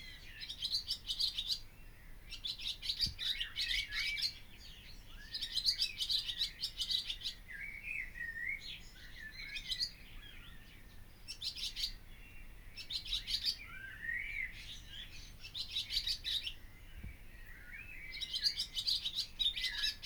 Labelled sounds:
Barn Swallow (Hirundo rustica)
- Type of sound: song